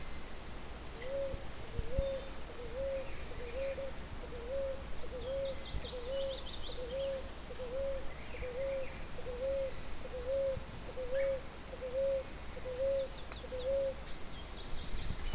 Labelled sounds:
Ruddy Ground Dove (Columbina talpacoti)
- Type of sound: song
- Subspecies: talpacoti
- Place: Rio Bonito de Baixo - Nova Friburgo - RJ, Brazil
- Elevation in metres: 850
- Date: 2017-03-13 11:30